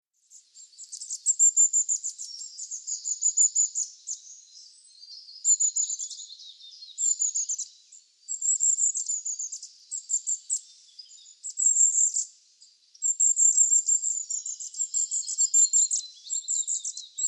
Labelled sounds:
Long-tailed Tit (Aegithalos caudatus)